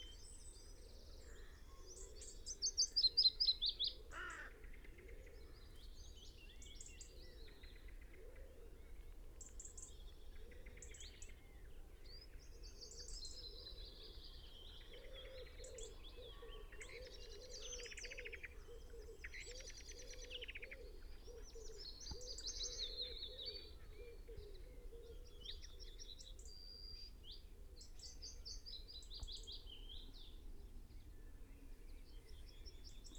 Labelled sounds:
Willow Warbler (Phylloscopus trochilus)
- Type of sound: song
- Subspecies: trochilus
- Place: Ryedale District, (near West Lutton), North Yorkshire, England, United Kingdom
- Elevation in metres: 100
- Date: 2020-04-11 07:17